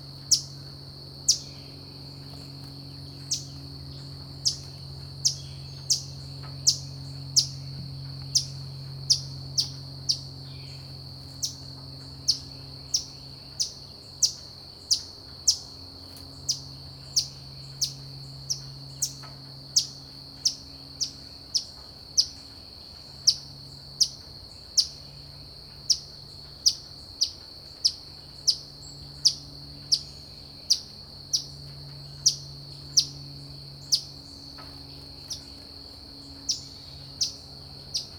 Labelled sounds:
Swainson's Warbler (Limnothlypis swainsonii)